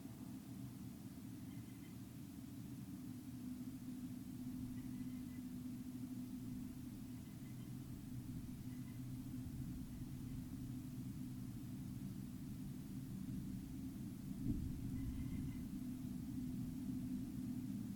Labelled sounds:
Common Moorhen (Gallinula chloropus)
- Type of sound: nocturnal flight call
- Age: adult
- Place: Ireland (near Waterford), Kilkenny, County Kilkenny, Ireland
- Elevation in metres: 40
- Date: 2020-05-16 03:45